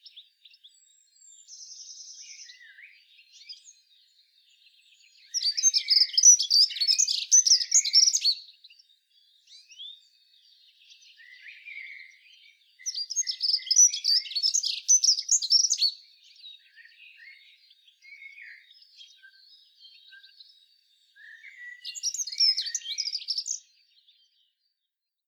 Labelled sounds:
Dunnock (Prunella modularis)
- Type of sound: song